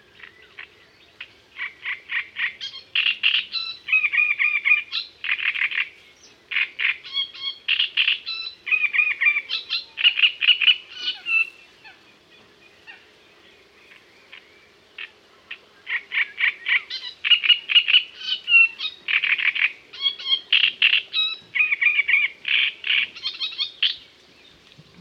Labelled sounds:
Great Reed Warbler (Acrocephalus arundinaceus)
- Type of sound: song